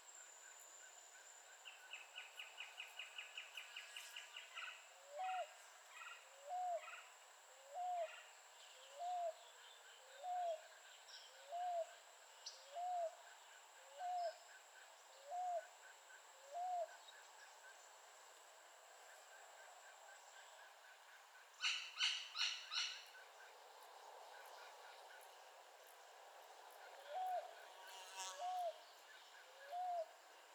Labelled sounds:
Common Ground Dove (Columbina passerina)
- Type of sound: song